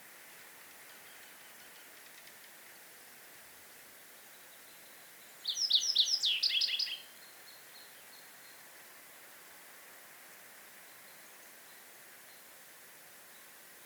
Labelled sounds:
Yellow-eyed Junco (Junco phaeonotus)